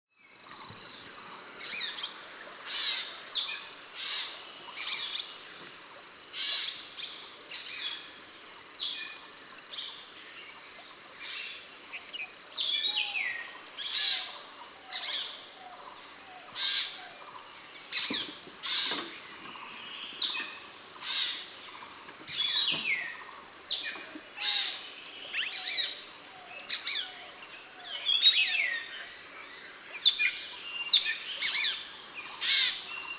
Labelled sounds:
Hair-crested Drongo (Dicrurus hottentottus)
- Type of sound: song
- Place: Mohan area, Corbett NP buffer zone, Uttarakhand, India
- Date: 2019-04-09 06:45